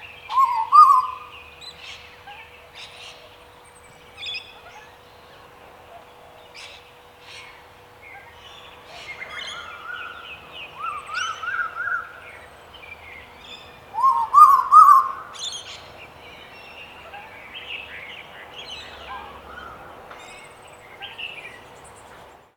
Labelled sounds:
Pacific Koel (Eudynamys orientalis)
- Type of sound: call